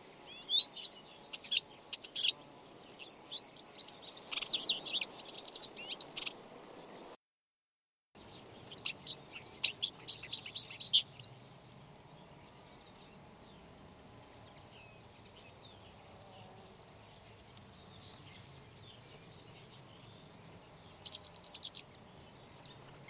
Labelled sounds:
Red-backed Shrike (Lanius collurio)